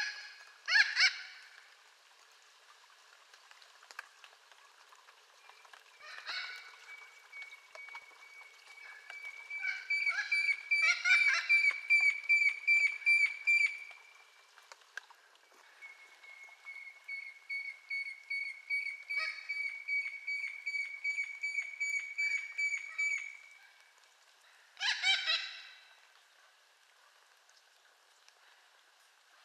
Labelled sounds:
Eared Quetzal (Euptilotis neoxenus)
- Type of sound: song